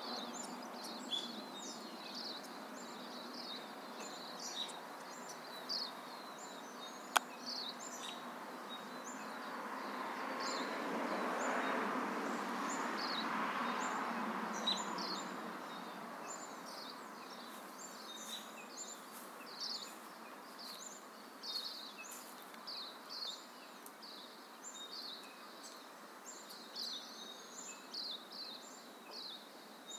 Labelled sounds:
Silvereye (Zosterops lateralis)